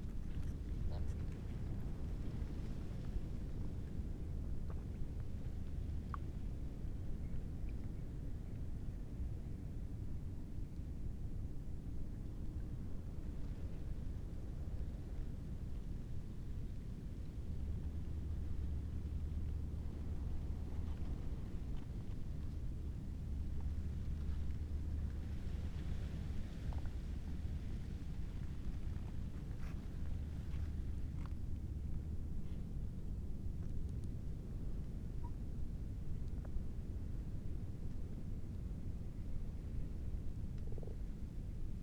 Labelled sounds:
Common Frog (Rana temporaria)
- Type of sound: advertisement call